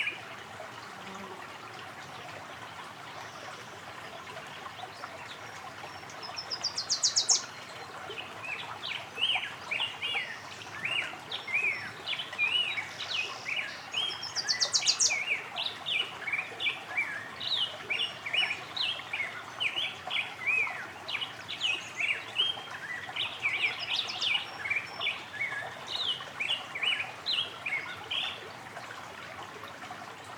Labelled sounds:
Black-headed Grosbeak (Pheucticus melanocephalus)
- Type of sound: song